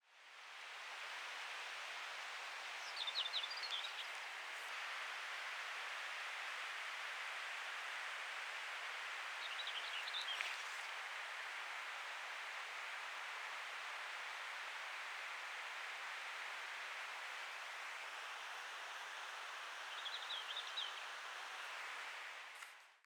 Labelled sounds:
Hume's Whitethroat (Sylvia althaea)
- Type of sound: song
- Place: Zaamin Ultra (near Myk), Zomin tumani, Jizzax viloyati, Uzbekistan
- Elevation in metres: 1900
- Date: 2021-06-16 06:50
- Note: Roaring stream below... Recorded with Olympus LS-P4 and Primo EM-172 microphones Filters used : High-pass filter, Fade in, Fade out